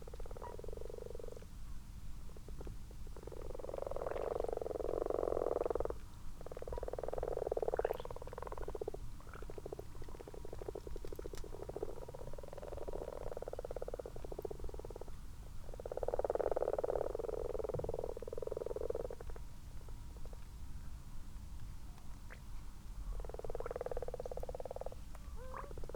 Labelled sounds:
Common Frog (Rana temporaria)
- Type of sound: advertisement call